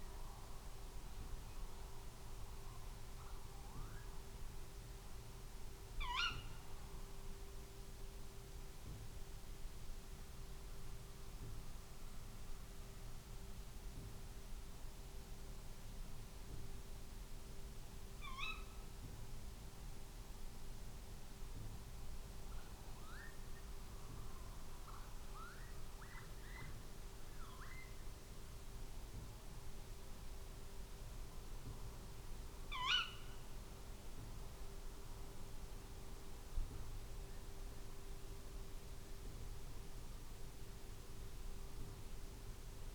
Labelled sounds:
Tawny Owl (Strix aluco)
- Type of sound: call